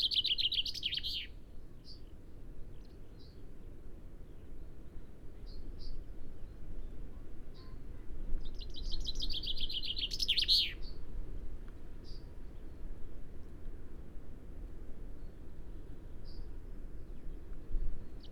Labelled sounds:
Common Chaffinch (Fringilla coelebs)